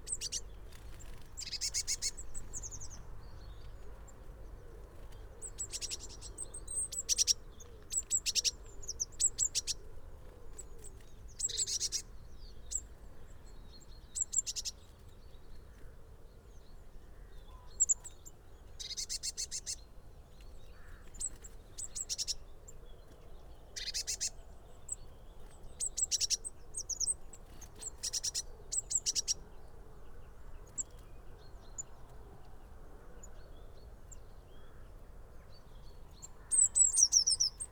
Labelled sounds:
Eurasian Blue Tit (Cyanistes caeruleus)